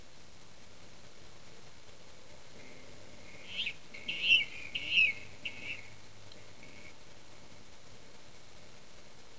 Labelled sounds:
Water Rail (Rallus aquaticus)
- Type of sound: call
- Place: Coddstown, Wexford, County Wexford, Ireland
- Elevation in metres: 0
- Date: 2024-02-07 21:00